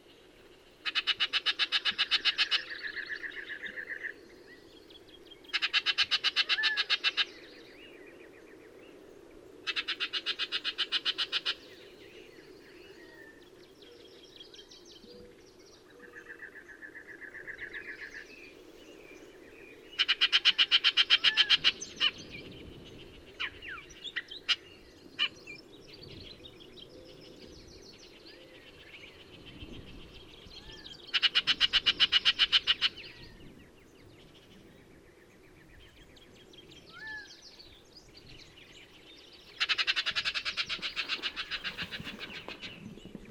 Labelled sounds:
Bullock's Oriole (Icterus bullockii)